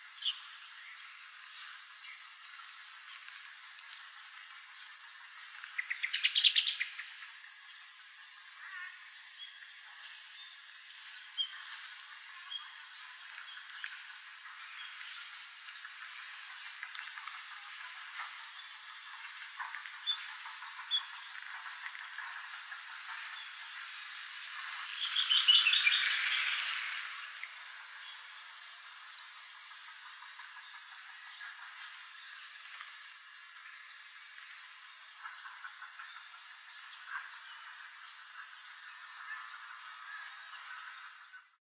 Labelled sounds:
Eyebrowed Thrush (Turdus obscurus)